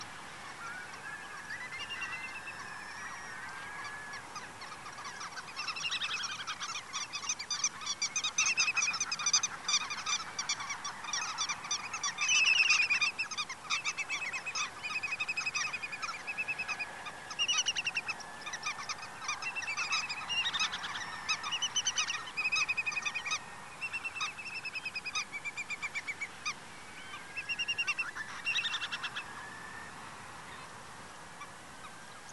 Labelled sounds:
Black-tailed Godwit (Limosa limosa)
- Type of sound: nocturnal flight call
- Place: Coddstown, Wexford, County Wexford, Ireland
- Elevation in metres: 0
- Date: 2022-05-04 02:00